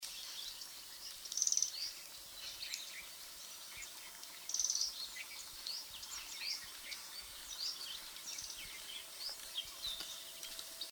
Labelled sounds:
Red-breasted Flycatcher (Ficedula parva)
- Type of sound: alarm call, call
- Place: Pale-Velsao, Goa, India
- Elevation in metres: 10
- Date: 2016-12-22 09:00